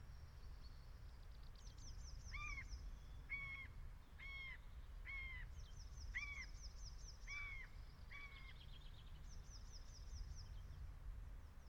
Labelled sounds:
Common Buzzard (Buteo buteo)
- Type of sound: call
- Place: Turlough Hill, Wicklow, County Wicklow, Ireland
- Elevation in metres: 700
- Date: 2022-05-07 08:30